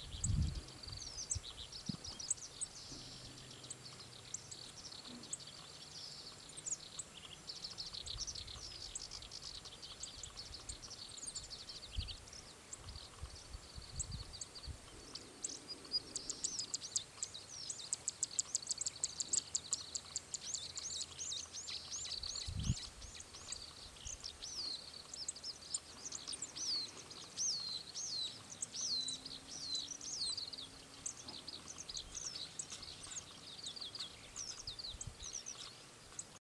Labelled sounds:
Chestnut-eared Bunting (Emberiza fucata)
- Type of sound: call